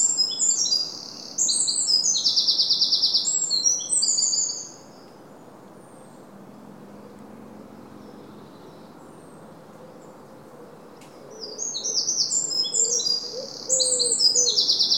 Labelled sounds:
Eurasian Wren (Troglodytes troglodytes)
- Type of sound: song